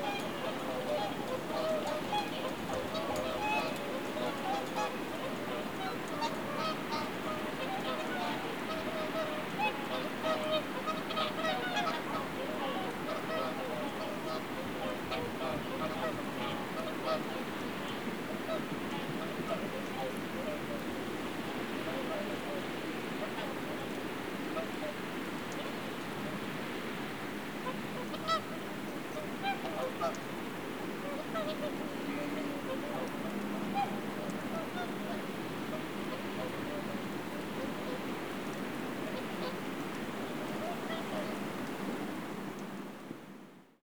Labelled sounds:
Whooper Swan (Cygnus cygnus)
- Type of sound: call